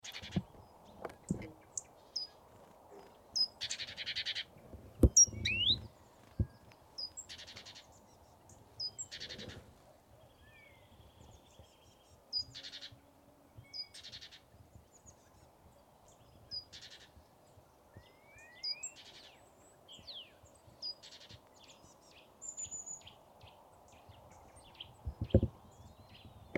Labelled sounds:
Great Tit (Parus major)
- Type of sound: song
- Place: Sierra de Béjar (near Navalmoral de Béjar), Salamanca, Castile and León, Spain
- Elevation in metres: 800
- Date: 2022-01-23 10:30
- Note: Se escuchan Estorninos negro (Sturnus unicolor), Trepador azul (Sitta europaea) y quizás Mito común (Aegithalos caudatus) y Herrerillo común (Cyanistes caeruleus)